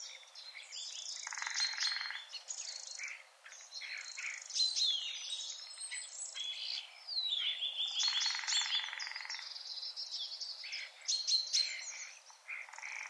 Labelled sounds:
Lesser Spotted Woodpecker (Dryobates minor)
- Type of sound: drumming